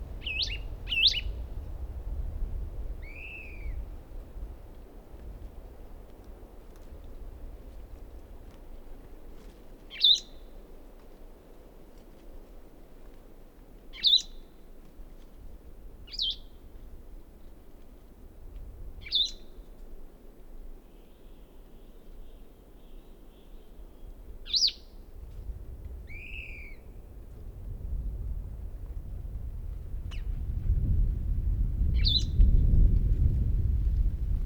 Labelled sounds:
Plumbeous Vireo (Vireo plumbeus)
- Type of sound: song
- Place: Cayo; Mountain Pine Ridge Forest Reserve, Chiquibul Road, Belize
- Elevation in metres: 475
- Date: 2016-05-10 11:00